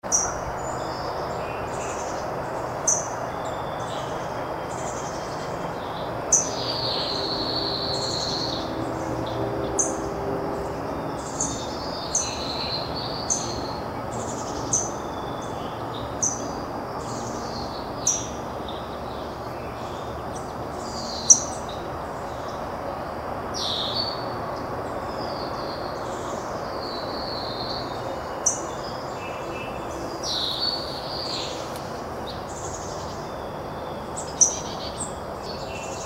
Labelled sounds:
Northern Waterthrush (Parkesia noveboracensis)
- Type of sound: call
- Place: Cove Lake State Park, Caryville, Tenessee, United States
- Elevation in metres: 400
- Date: 2012-05-16
- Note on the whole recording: calling from the edge of flooded forest with several small creeks and thick understory and mature poplars and willows, most likely the same bird as XC101313